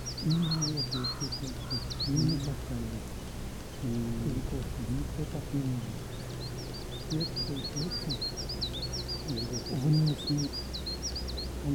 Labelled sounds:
Common Chiffchaff (Phylloscopus collybita)
- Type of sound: song